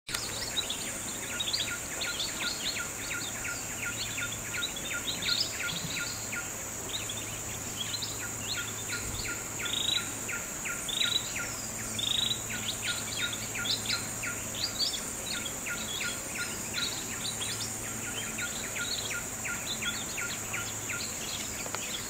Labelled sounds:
Scaly-breasted Bulbul (Ixodia squamata)
- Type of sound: call, song
- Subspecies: webberi
- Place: Ampang, Selangor, Malaysia
- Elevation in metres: 60
- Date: 2020-12-02 10:00